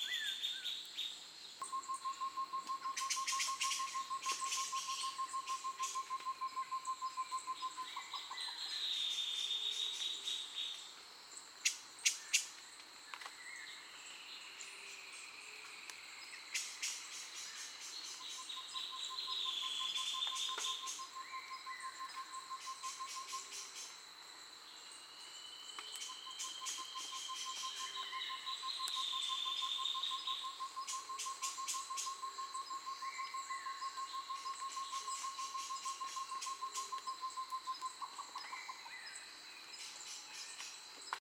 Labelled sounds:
Lesser Woodcreeper (Xiphorhynchus fuscus)